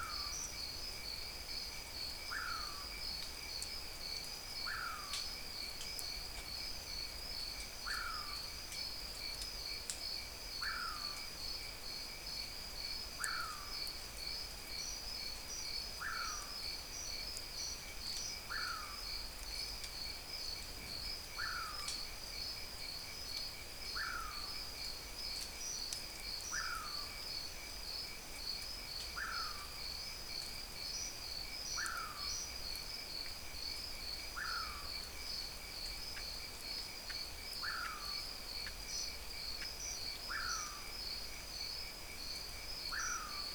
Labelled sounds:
Ocellated Poorwill (Nyctiphrynus ocellatus)
- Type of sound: song